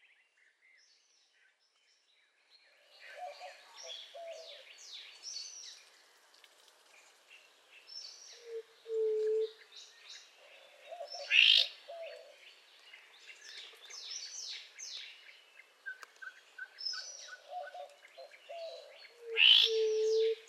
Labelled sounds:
Sinaloa Wren (Thryophilus sinaloa)